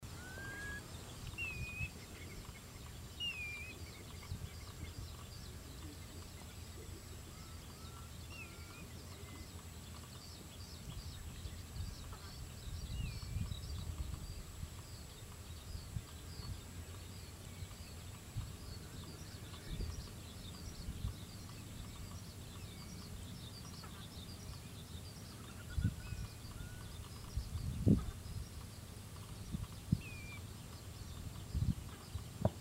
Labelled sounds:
Black-faced Spoonbill (Platalea minor)
- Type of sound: call
- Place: Saga, Saga Prefecture, Japan
- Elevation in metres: 0
- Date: 2013-05-24 07:24